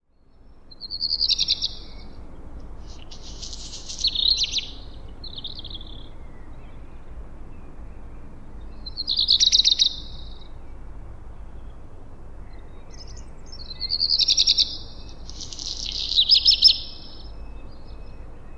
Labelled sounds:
Black Redstart (Phoenicurus ochruros)
- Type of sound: song
- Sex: male
- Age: adult
- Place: Arrondissement d'Orléans (near Chécy), Loiret, Centre-Val de Loire, France
- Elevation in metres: 110
- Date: 2023-04-19 05:30